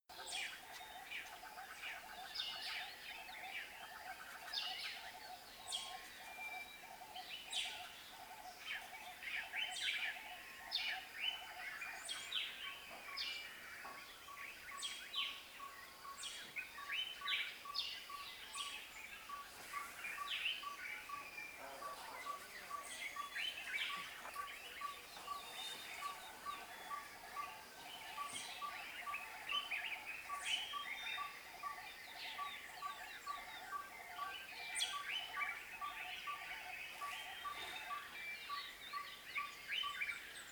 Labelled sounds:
Vinaceous Dove (Streptopelia vinacea)
- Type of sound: song
- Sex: male
- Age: adult
- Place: Mbam et Djerem National Park, WCS headquarters, Cameroon
- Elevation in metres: 850
- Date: 2019-03-13 06:00
- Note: Same male as XC530257, but some minutes later